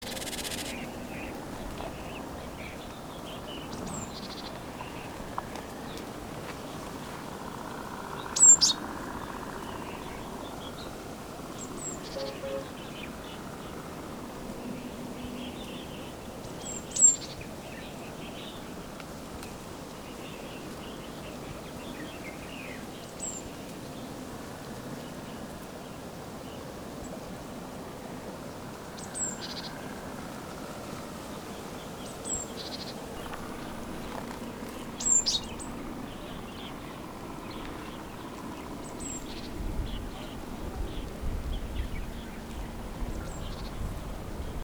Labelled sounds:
Japanese Tit (Parus minor)
- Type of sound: call, ?
- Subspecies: commixtus
- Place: “ Near Cixi” Hangzhou Bay Wetlands Centre, China
- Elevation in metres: 3
- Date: 2010-10-06 09:00